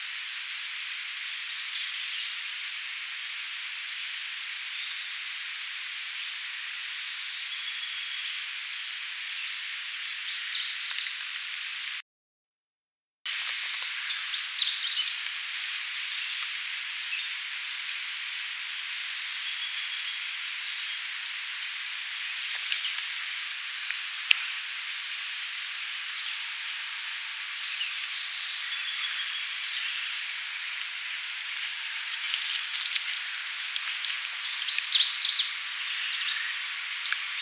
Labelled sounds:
Canada Warbler (Cardellina canadensis)
- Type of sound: song
- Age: adult
- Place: Upper Southampton Township (near Southampton), Bucks County, Pennsylvania, United States
- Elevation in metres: 70
- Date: 2021-05-17 12:30
- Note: Bird was never seen, but sang for a bit. Recording quality is poor, but one section near the end of the recording is a bit louder and easier to make out